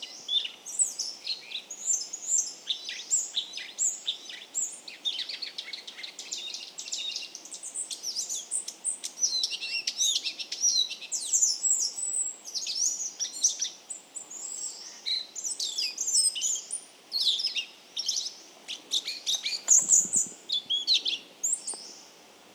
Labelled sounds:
Dark-sided Flycatcher (Muscicapa sibirica)
- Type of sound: song
- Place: Mirnoye, Turukhansky District, Krasnoyarsk Krai, Russian Federation
- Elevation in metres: 20
- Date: 2017-06-12 09:00